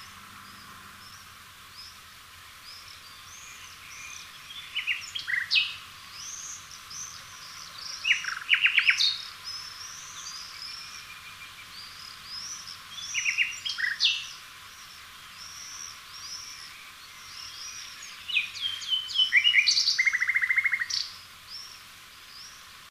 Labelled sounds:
Common Nightingale (Luscinia megarhynchos)
- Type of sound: song